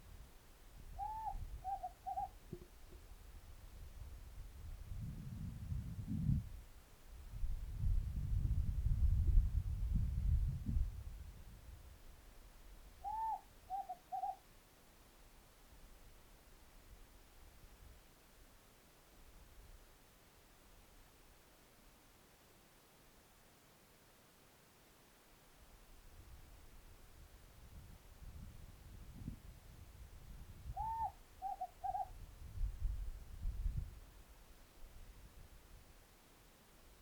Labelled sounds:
Desert Owl (Strix hadorami)
- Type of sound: call